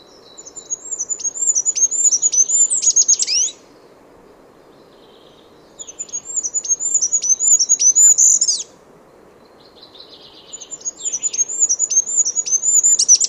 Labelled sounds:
Goldcrest (Regulus regulus)
- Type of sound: song